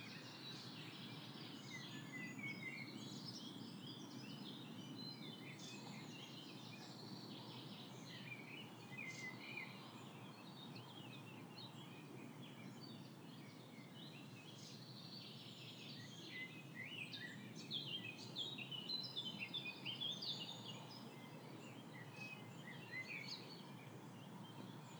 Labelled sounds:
Eurasian Blackcap (Sylvia atricapilla)